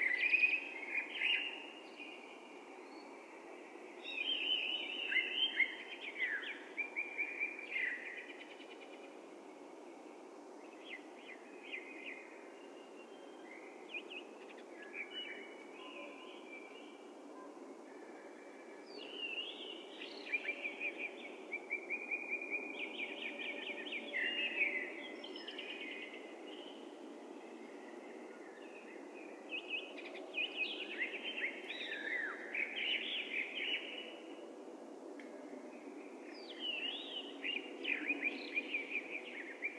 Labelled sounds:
Chinese Blackbird (Turdus mandarinus)
- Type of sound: dawn song